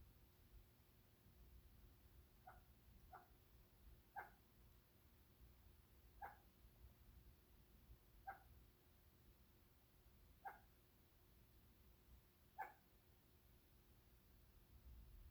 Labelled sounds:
Western Screech Owl (Megascops kennicottii)
- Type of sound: alarm call